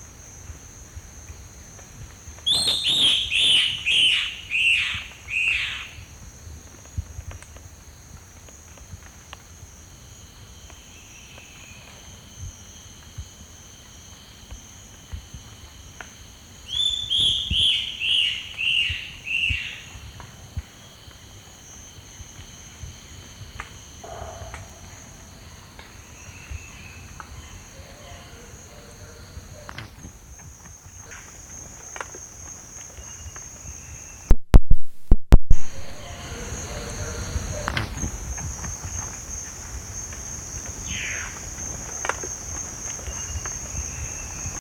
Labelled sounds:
Reddish-winged Bare-eye (Phlegopsis erythroptera)